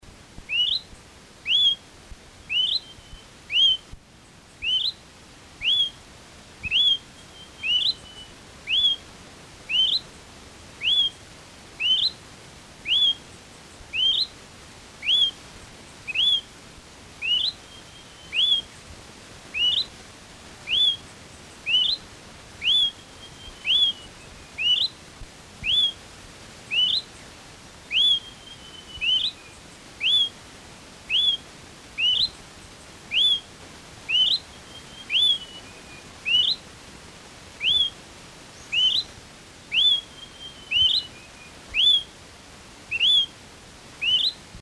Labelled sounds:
Smoke-colored Pewee (Contopus fumigatus)
- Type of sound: dawn song
- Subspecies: zarumae
- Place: Ecuador 9km ENE Mindo, Pichincha, Ecuador
- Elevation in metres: 2200
- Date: 1997-07-20 05:50